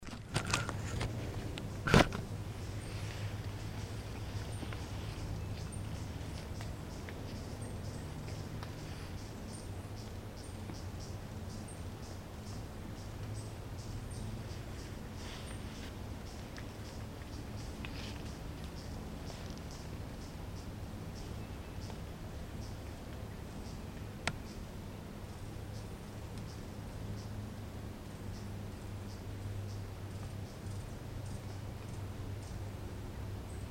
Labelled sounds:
Green-breasted Mountaingem (Lampornis sybillae)
- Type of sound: song
- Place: Reserva Biol. Cerro Uyuca, Francisco Morazán, Honduras
- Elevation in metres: 1860
- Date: 2016-06-13 07:02